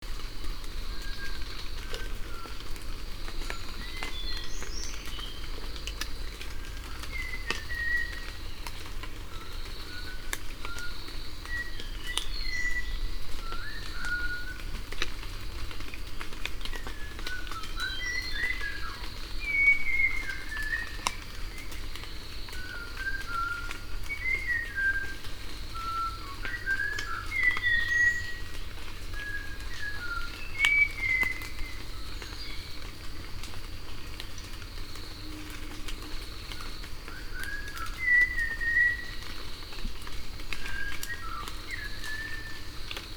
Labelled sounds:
Malabar Whistling Thrush (Myophonus horsfieldii)
- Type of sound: song
- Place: Tambdi Surla, Bhagwan Mahaveer Wildlife Sanctuary, Goa, India
- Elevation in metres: 190
- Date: 2013-11-26 07:00